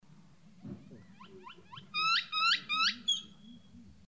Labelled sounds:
Great-tailed Grackle (Quiscalus mexicanus)
- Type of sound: song
- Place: Patagonia State Park, Patagonia, Arizona, United States
- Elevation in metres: 1200
- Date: 2013-05-09 09:00